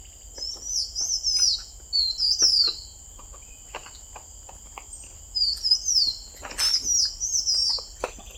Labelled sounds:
Green Iora (Aegithina viridissima)
- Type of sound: song
- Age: adult
- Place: Panti Bird Sanctuary, Johor, Malaysia
- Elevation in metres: 10
- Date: 2022-05-29 11:16